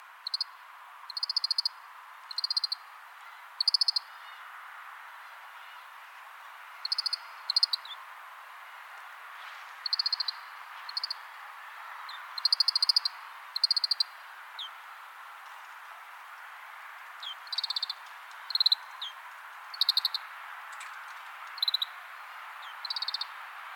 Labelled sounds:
Grey-capped Greenfinch (Chloris sinica)
- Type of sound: call
- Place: Buan, Jeollabuk-do, South Korea
- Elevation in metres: 20
- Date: 2017-04-07 08:00